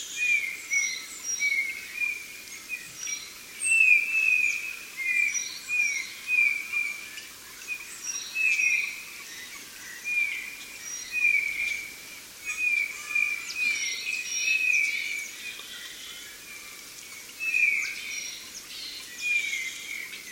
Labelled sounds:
Eurasian Bullfinch (Pyrrhula pyrrhula)